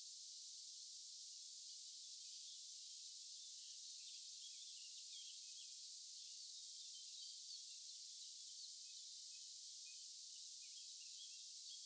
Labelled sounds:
Tree Pipit (Anthus trivialis)
- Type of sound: flight call